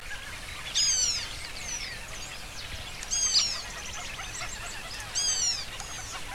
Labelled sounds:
Tropical Gnatcatcher (Polioptila plumbea)
- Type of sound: call
- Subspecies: atricapilla
- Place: Petrolina area, Pernambuco, Brazil
- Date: 2004-01-27 06:30
- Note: ID certainty 100%. (Archiv. tape 302 side B track 12 seq. A)